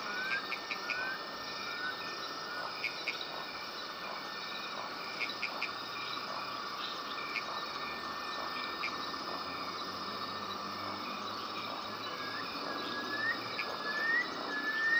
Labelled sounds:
Uniform Crake (Amaurolimnas concolor)
- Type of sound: song